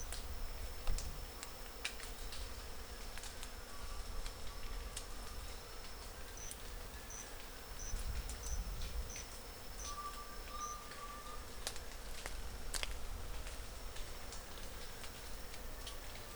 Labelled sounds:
Undulated Tinamou (Crypturellus undulatus)
- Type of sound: song